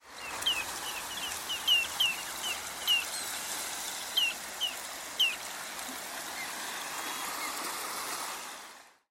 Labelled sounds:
Ruddy Turnstone (Arenaria interpres)
- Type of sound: call
- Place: Litoral de Moledo, Caminha, Viana do Castelo, Portugal
- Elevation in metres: 10
- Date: 2022-08-12 13:08